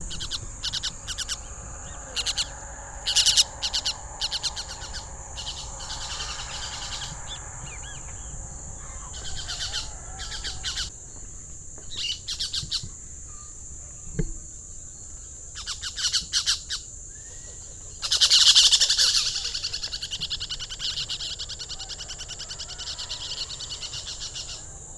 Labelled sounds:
Orange-chinned Parakeet (Brotogeris jugularis)
- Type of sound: call
- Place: Mapastepec, Chiapas, Mexico
- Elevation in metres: 20
- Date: 2018-12-20 09:30